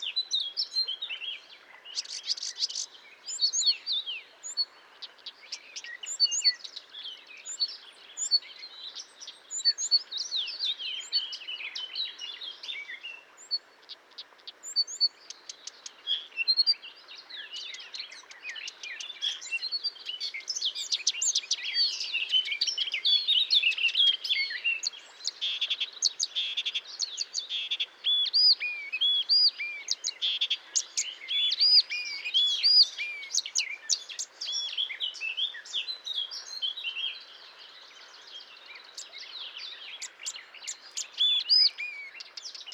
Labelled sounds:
Blyth's Reed Warbler (Acrocephalus dumetorum)
- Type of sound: song